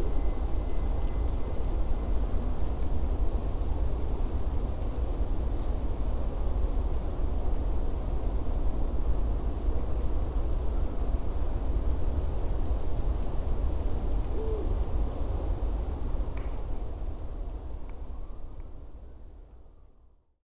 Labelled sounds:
Eurasian Eagle-Owl (Bubo bubo)
- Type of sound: call